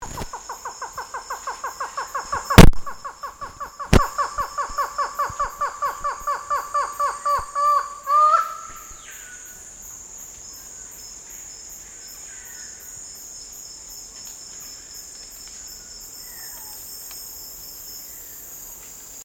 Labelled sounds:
Slaty-backed Forest Falcon (Micrastur mirandollei)
- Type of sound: song
- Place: Shiripuno Amazon Lodge, Huaorani reserve, border of Orellana and Pastaza, Ecuador
- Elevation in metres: 210
- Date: 2007-10-09 08:45